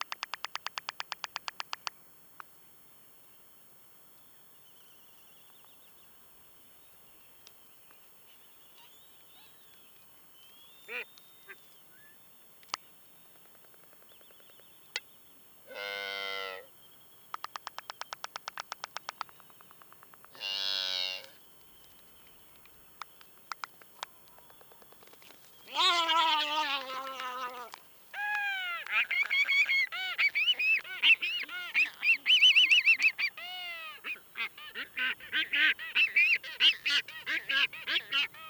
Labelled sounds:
Black-footed Albatross (Phoebastria nigripes)
- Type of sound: call, bill clappering
- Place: Sand Island, Midway Atoll, United States
- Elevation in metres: 0
- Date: 1997-12-27